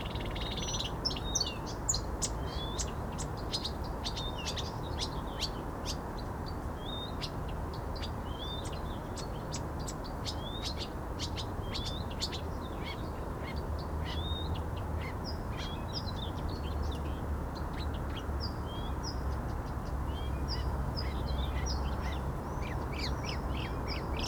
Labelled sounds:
Marsh Warbler (Acrocephalus palustris)
- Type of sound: song